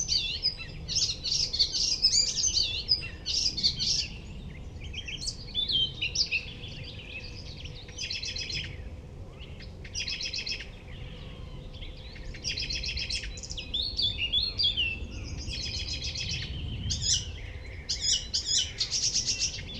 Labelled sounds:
Icterine Warbler (Hippolais icterina)
- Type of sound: song